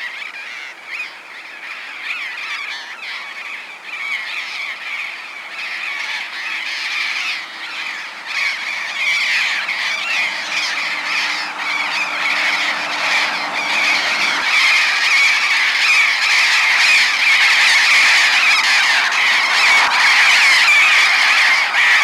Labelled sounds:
Burrowing Parrot (Cyanoliseus patagonus)